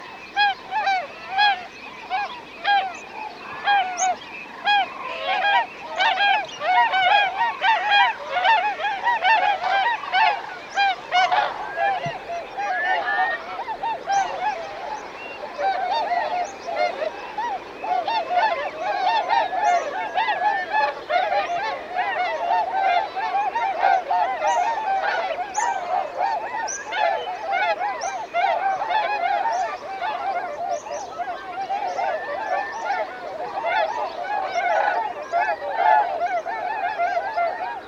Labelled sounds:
Tundra Swan (Cygnus columbianus)
- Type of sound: flight call
- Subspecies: bewickii
- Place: Arrondissement de Bar-sur-Aube (near Radonvilliers), Aube, Grand Est, France
- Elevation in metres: 140
- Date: 2022-01-01 08:00